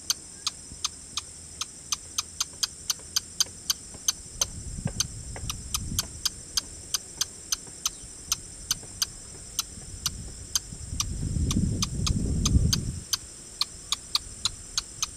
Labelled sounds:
Curve-billed Reedhaunter (Limnornis curvirostris)
- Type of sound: call